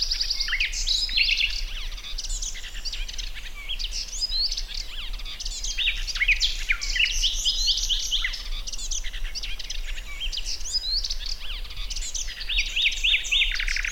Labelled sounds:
Melodious Warbler (Hippolais polyglotta)
- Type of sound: song